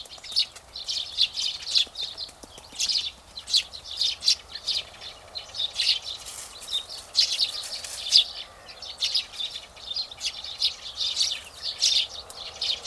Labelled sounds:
Eurasian Tree Sparrow (Passer montanus)
- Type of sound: call